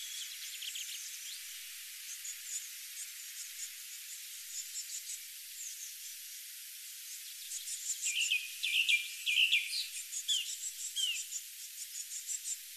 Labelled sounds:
Song Thrush (Turdus philomelos)
- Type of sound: song